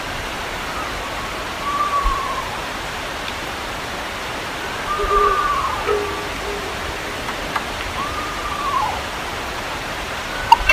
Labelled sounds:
Eastern Screech Owl (Megascops asio)
- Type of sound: song